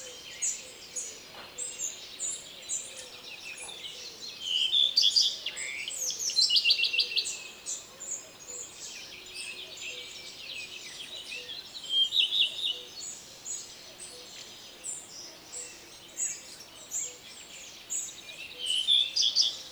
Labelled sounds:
Common Redstart (Phoenicurus phoenicurus)
- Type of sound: song